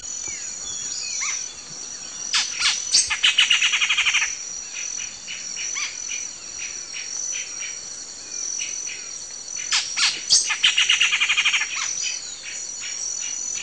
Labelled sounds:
Black-headed Saltator (Saltator atriceps)
- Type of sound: song
- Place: Felipe Carillo, Quintana Roo 0 -, Mexico
- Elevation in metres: 100
- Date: 1998-11-18 09:00